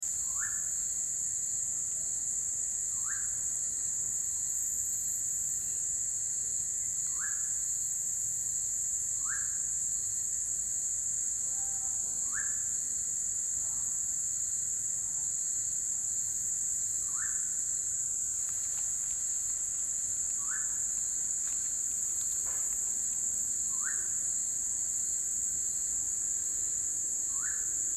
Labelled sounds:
Hornbill Friarbird (Philemon yorki)
- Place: Bingil Bay, Cassowary Coast Regional, Queensland, Australia
- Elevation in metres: 20
- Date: 2021-04-05 18:00
- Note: A bird calling in a suburban garden in the evening, possibly a Hornbill Friarbird, recorded on my iPhone